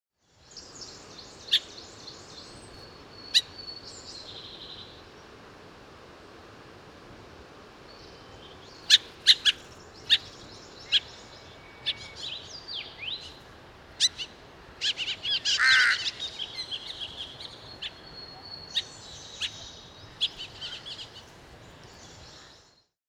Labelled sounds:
Black Bulbul (Hypsipetes leucocephalus)
- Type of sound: call
- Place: Overa, Jammu and Kashmir, India
- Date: 2019-06-25 9:18